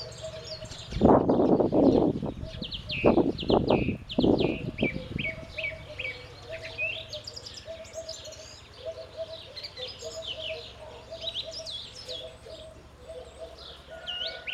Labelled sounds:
Song Thrush (Turdus philomelos)
- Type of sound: song